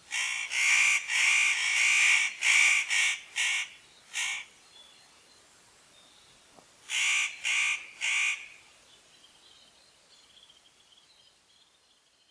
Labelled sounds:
Spotted Nutcracker (Nucifraga caryocatactes)
- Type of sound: call